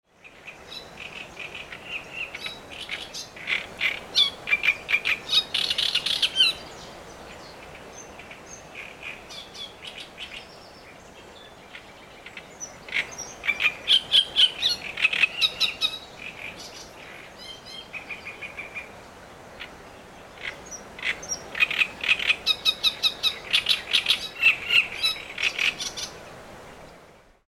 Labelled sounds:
Great Reed Warbler (Acrocephalus arundinaceus)
- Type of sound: song
- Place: Aiguamolls de l'Empordà, Girona, Catalonia, Spain
- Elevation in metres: 0
- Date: 2012-04-28 08:30